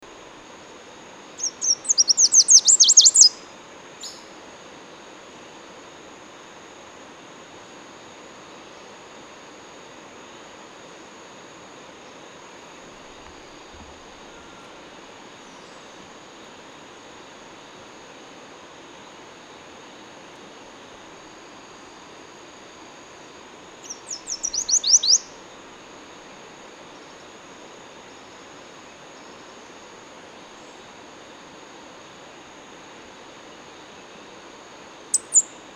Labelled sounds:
Chestnut-capped Warbler (Basileuterus delattrii)
- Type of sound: call, song
- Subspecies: delattrii
- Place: Limonar track, above Mapastepec, Chiapas, Mexico
- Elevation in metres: 300
- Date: 2015-03-30 17:30
- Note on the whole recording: natural vocalization; songs and one call from the same bird as in XC265617